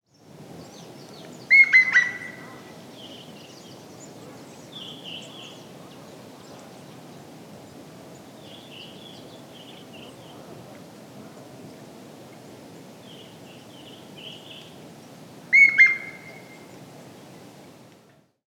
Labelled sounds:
Scaly-bellied Woodpecker (Picus squamatus)
- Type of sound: song
- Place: Langtang National Park (near Sing Gompa), Rasuwa, Bagmati Province, Nepal
- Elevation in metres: 3500
- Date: 2023-03-07 09:00